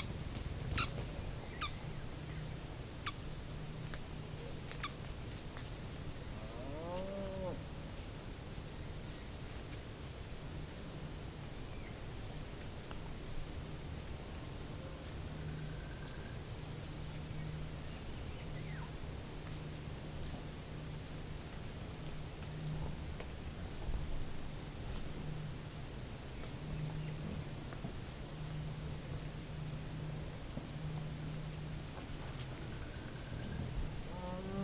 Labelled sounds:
Buff-winged Starfrontlet (Coeligena lutetiae)
- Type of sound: song